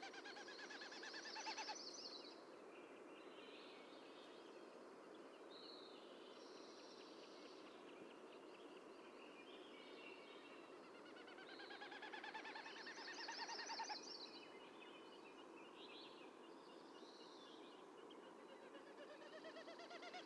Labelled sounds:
Wilson's Snipe (Gallinago delicata)
- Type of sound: song